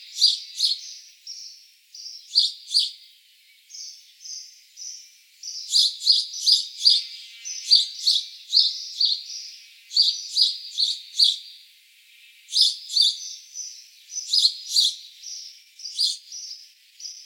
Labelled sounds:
House Sparrow (Passer domesticus)